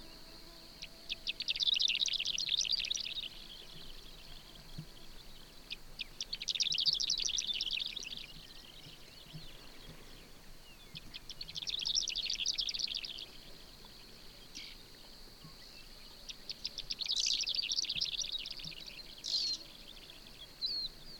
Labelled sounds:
Mediterranean Short-toed Lark (Alaudala rufescens)